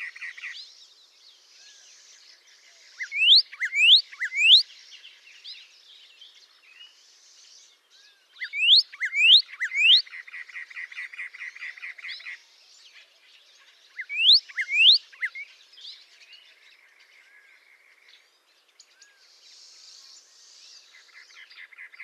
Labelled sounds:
Pyrrhuloxia (Cardinalis sinuatus)
- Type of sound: song